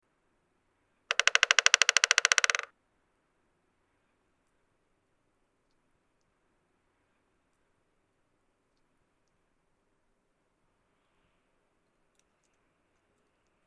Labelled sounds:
American Three-toed Woodpecker (Picoides dorsalis)
- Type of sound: drumming
- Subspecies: dorsalis
- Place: Rabbit Ears Pass, Grand Co., Colorado, United States
- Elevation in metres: 3000
- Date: 2011-05-02 12:00